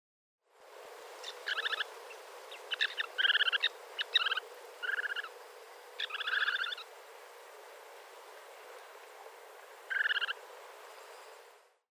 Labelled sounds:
Semipalmated Sandpiper (Calidris pusilla)
- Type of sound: call
- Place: Biolab Road, Canaveral National Seashore, Brevard County, Florida, United States
- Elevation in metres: 0
- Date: 2013-07-25 12:42
- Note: two birds calling from a spread-out flock on shore